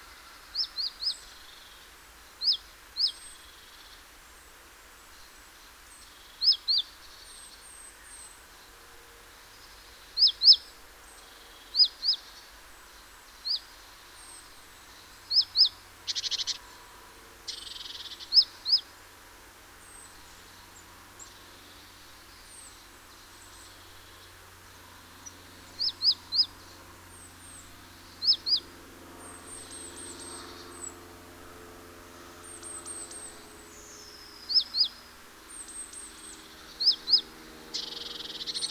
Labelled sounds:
Great Tit (Parus major)
- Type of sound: call